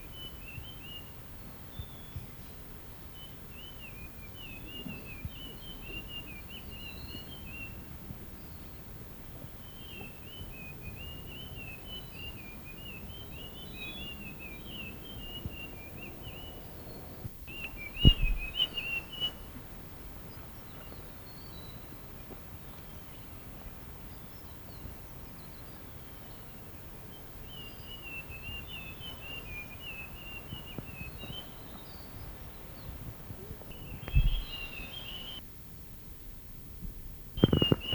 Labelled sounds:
Blue-fronted Blue Flycatcher (Cyornis hoevelli)
- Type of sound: song